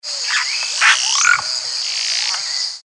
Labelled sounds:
Red-rumped Cacique (Cacicus haemorrhous)
- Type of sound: song
- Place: Mercedes, Corrientes, Argentina
- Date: 2000-10-24